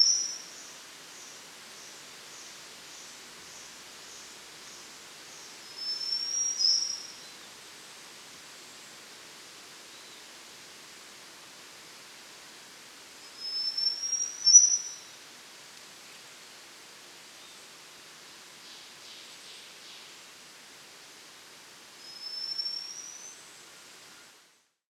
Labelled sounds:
Rufous Scrubbird (Atrichornis rufescens)
- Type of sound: call